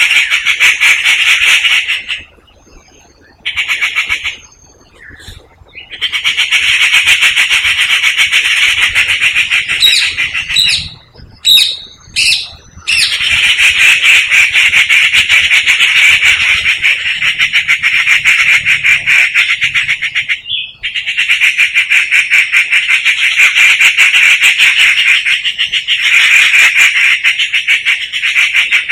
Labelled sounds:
Rufous Treepie (Dendrocitta vagabunda)
- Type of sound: call